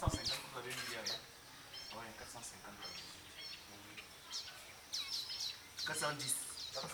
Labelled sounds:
Lesser Striped Swallow (Cecropis abyssinica)
- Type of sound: song
- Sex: male
- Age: adult
- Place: Yokadouma, Hotel elephant, Cameroon
- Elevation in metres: 550
- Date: 2019-03-17 07:00
- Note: Sme male as XC530160, some minutes later